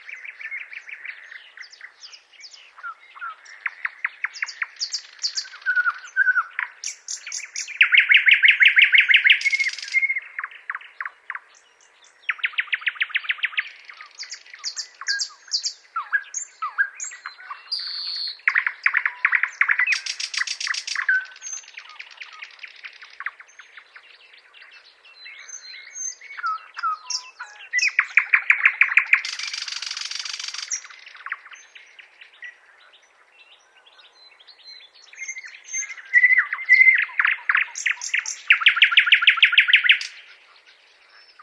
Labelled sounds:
Thrush Nightingale (Luscinia luscinia)
- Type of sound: song